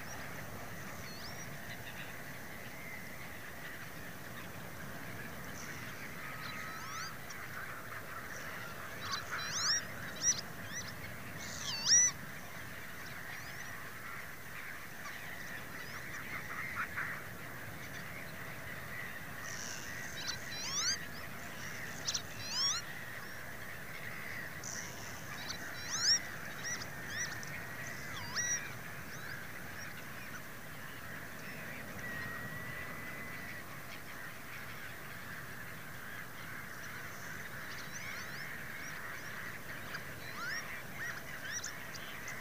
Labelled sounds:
Northern Lapwing (Vanellus vanellus)